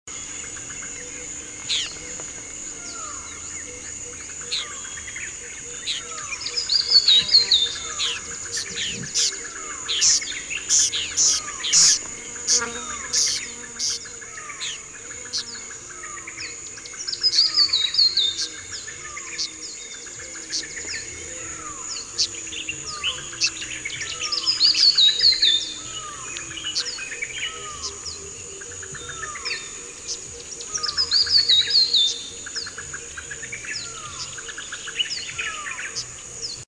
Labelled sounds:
Ussher's Flycatcher (Muscicapa ussheri)
- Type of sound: call
- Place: New Eddubiase Forest South entrance, Ghana
- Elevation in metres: 195
- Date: 2016-01-16 07:59
- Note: Two birds high on electricity wires, running through a firebreak between tall forest patches. Making catch flights and calling at same time. Just single brief calls when perched